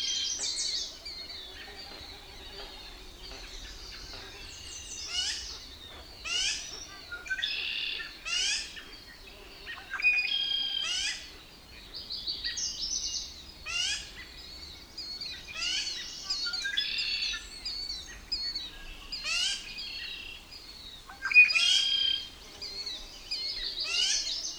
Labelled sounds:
Killdeer (Charadrius vociferus)
- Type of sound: call